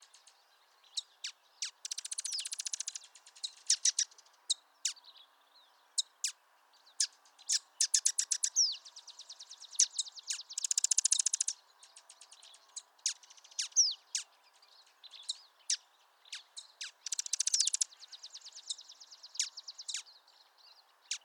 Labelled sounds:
Striped Sparrow (Oriturus superciliosus)
- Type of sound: call
- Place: Parque Estatal Sierra Morelos, Toluca de Lerdo, Toluca, Estado de México, Mexico
- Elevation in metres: 2700
- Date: 2022-04-04 11:30